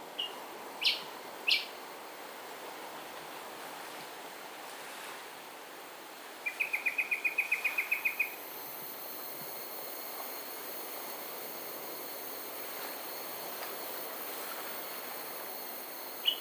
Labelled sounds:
Grey-eared Honeyeater (Lichmera incana)
- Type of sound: song